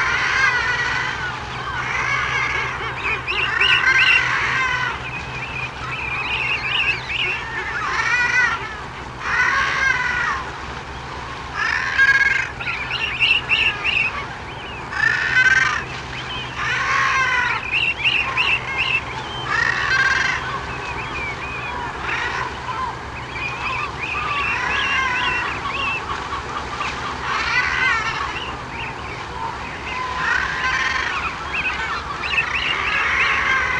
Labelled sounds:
Common Murre (Uria aalge)